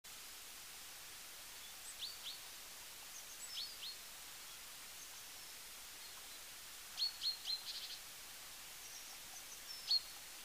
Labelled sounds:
Great Tit (Parus major)
- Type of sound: call
- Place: sierra de las nieves, málaga, andalucía, Spain
- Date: 2016-01-13